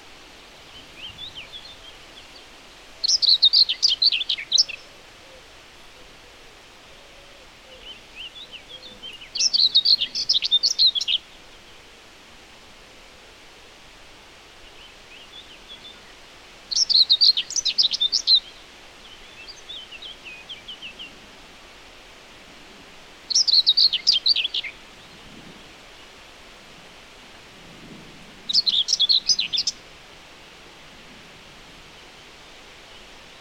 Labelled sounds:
Common Whitethroat (Curruca communis)
- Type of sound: song